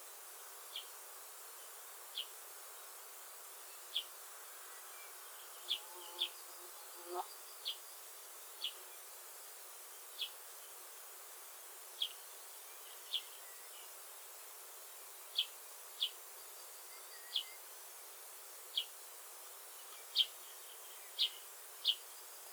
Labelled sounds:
Eurasian Tree Sparrow (Passer montanus)